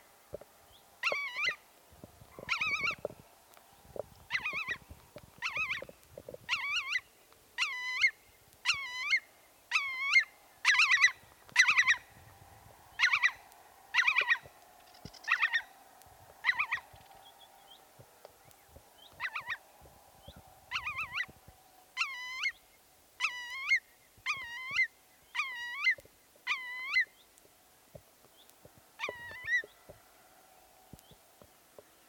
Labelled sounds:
Eurasian Curlew (Numenius arquata)
- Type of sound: flight call